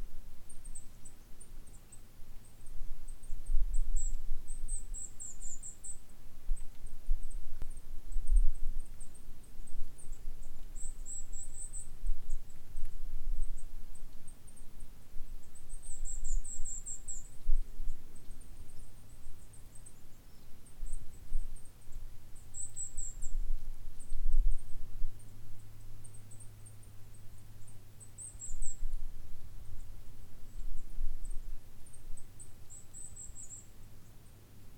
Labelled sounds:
Goldcrest (Regulus regulus)
- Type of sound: call